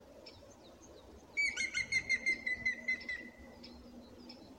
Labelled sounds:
Grey-headed Woodpecker (Picus canus)
- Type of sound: song
- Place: Tvrđavica, Općina Osijek, Osječko-baranjska županija, Croatia
- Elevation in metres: 80
- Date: 2021-01-28 09:30